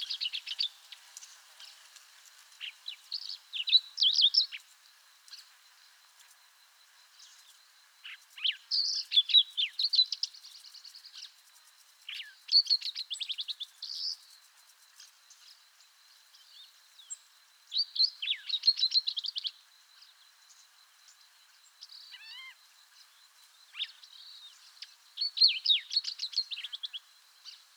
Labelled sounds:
Green-tailed Towhee (Pipilo chlorurus)